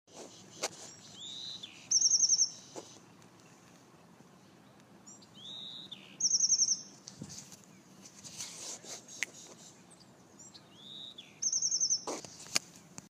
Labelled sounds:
Bewick's Wren (Thryomanes bewickii)
- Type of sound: song
- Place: Folsom, Sacramento County, California, United States
- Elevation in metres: 160
- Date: 2016-02-07 13:00